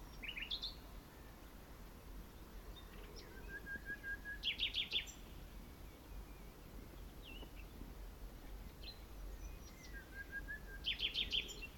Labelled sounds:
Common Nightingale (Luscinia megarhynchos)
- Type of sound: song